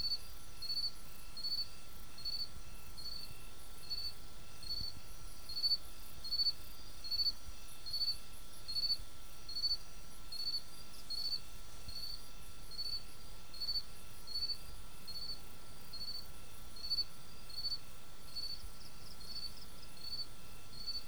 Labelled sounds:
Xenogryllus transversus
- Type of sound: calling song
- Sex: male
- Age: adult
- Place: Chiang Mai, Roadside bw Samoeng and Mae Rim, Thailand
- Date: 1991-10-11
- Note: Filename: 0502_2xe.wav; tape no.: SO7/91; filter: not filtered; Bel